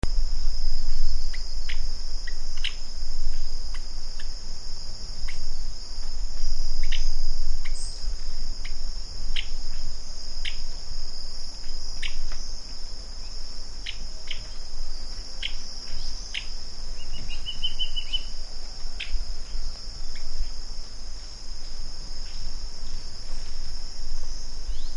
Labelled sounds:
Western Fire-eye (Pyriglena maura)
- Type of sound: call
- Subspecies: castanoptera
- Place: Wildsumaco, 5km NW Guagua Sumaco, Napo, Ecuador
- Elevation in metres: 1420
- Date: 2007-12-22 10:45
- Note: bird was pumping its tail and investigating tree limb on edge of a clearing